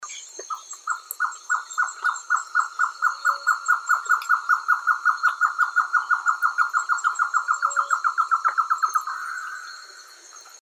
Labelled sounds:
Great Antshrike (Taraba major)
- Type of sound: song
- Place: El Convenio-Interfluvio Inchiyaco Tambor-Piamonte, Cauca, Colombia
- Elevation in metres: 280
- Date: 2020-07-30 08:30